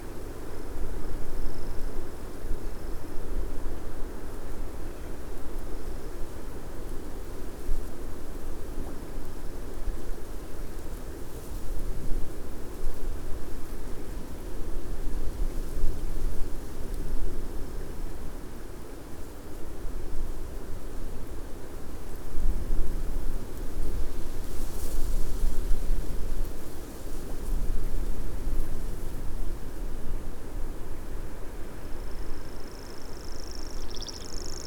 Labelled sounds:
Common Grasshopper Warbler (Locustella naevia)
- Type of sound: song
- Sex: male
- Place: Dervaig, Argyll and Bute, Scotland, United Kingdom
- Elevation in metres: 0
- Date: 2011-05-03 05:08
- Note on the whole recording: Grasshopper warbler song ... not filtered ... parabolic ... some windblast and background noises